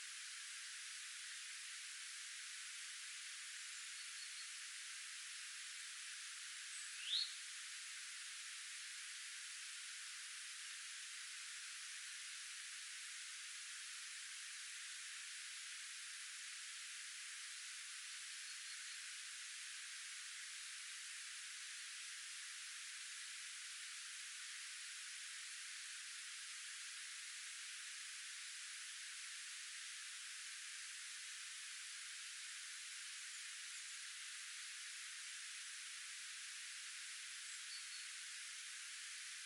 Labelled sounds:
Great Tit (Parus major)
- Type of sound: call